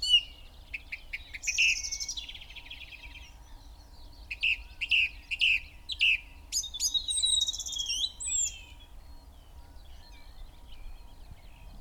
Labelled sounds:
Song Thrush (Turdus philomelos)
- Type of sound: song